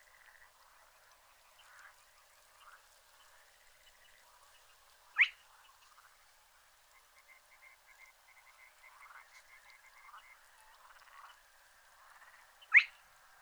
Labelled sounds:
Spotted Crake (Porzana porzana)
- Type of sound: song